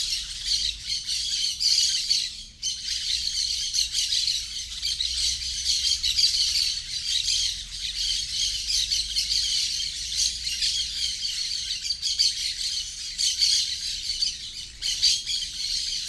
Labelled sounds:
Yellow-chevroned Parakeet (Brotogeris chiriri)
- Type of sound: song